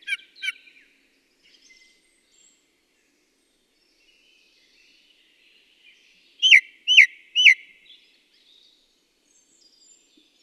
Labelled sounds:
Ring Ouzel (Turdus torquatus)
- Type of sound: song